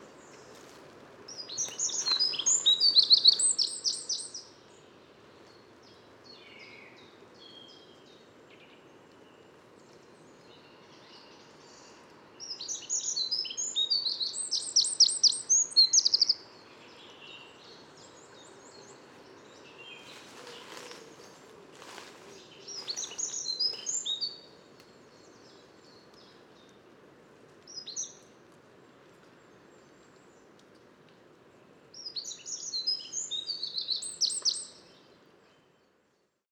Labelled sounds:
Eurasian Wren (Troglodytes troglodytes)
- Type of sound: song